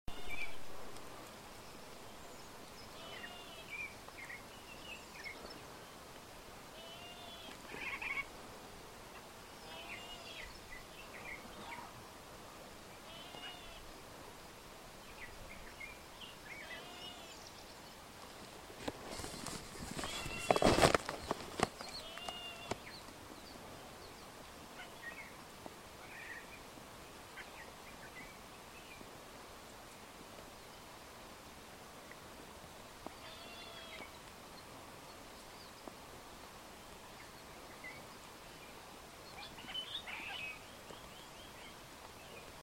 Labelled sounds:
Reunion Bulbul (Hypsipetes borbonicus)
- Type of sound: call
- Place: La Roche Ecrite trail, France
- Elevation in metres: 2000
- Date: 2013-12-02 10:30
- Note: Note this is in Reunion, not metro-France! The nasal "meee" call is quite like that of Madagascar Bulbul but higher pitched